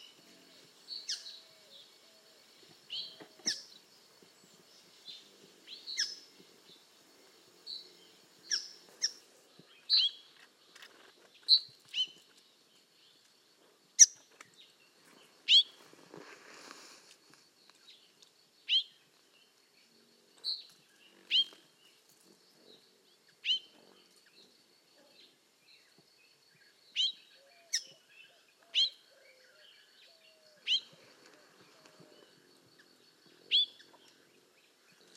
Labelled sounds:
Bronzed Cowbird (Molothrus aeneus)
- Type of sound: begging call